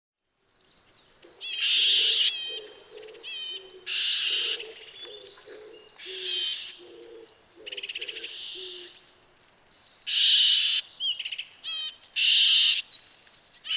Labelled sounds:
Kashmir Nuthatch (Sitta cashmirensis)
- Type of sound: call
- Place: Yusmarg, Kashmir, India
- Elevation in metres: 2400
- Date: 2019-06-26 08:00